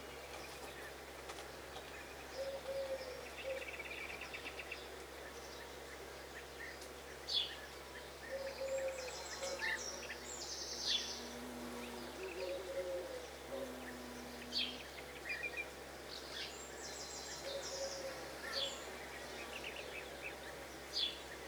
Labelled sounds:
Eurasian Collared Dove (Streptopelia decaocto)